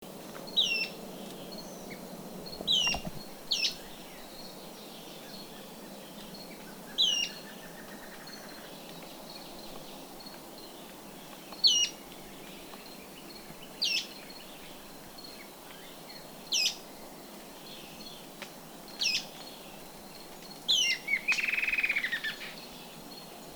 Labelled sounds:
Sooty-fronted Spinetail (Synallaxis frontalis)
- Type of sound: call
- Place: Alagoinhas, Bahia, Brazil
- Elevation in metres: 150
- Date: 2014-03-21 08:30
- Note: FCF 0823 - Fonoteca Casa da Floresta